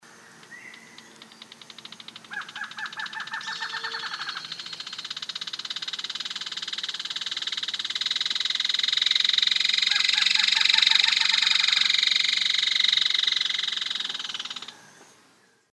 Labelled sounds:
Olivaceous Woodcreeper (Sittasomus griseicapillus)
- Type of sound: song
- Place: Road to Remanso, Lençóis, Chapada Diamantina, BA, Brazil
- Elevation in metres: 400
- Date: 2001-11-22 05:41
- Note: Lowland forest. After playback. This is Song B in our DVD-ROM 'Birds of Brazil'